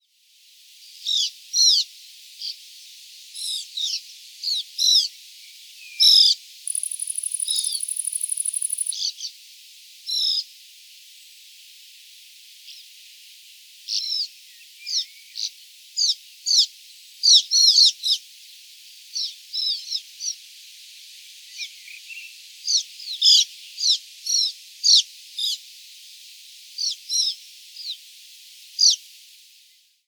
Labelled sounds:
Sand Martin (Riparia riparia)
- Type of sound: alarm call
- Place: Waldkiesgrube Röst, Riesewohld, Dithmarschen, Schleswig-Holstein, Germany
- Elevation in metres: 45
- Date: 2011-07-18
- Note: in a sand pit colony